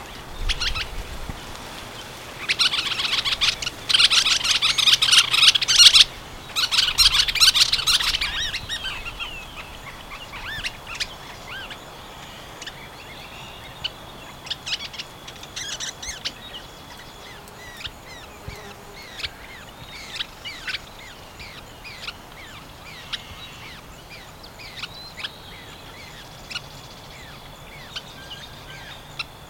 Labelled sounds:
Western Kingbird (Tyrannus verticalis)
- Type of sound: adult and juvenile, call
- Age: adult, juvenile
- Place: Mather Lake, Sacramento County, California, United States
- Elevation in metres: 40
- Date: 2016-07-03 08:30